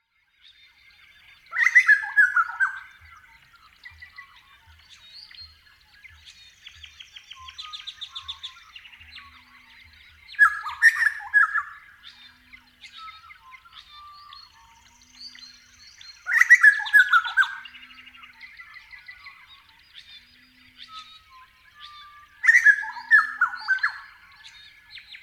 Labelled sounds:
Grey Butcherbird (Cracticus torquatus)
- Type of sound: song
- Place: Gluepot, South Australia, Australia
- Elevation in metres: 70
- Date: 2016-08-31 06:00